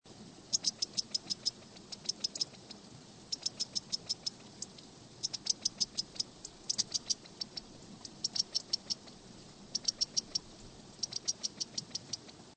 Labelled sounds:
California Quail (Callipepla californica)
- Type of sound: song
- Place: Facultad de Veterinaria, Universidad de Chile, La Pintana, Santiago., Chile
- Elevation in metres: 600
- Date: 2003-09-24 00:05